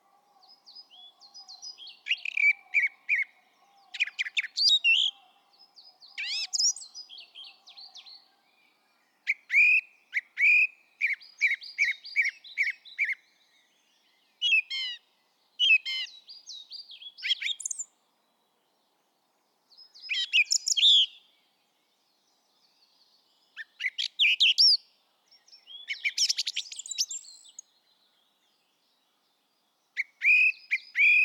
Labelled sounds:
Song Thrush (Turdus philomelos)
- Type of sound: song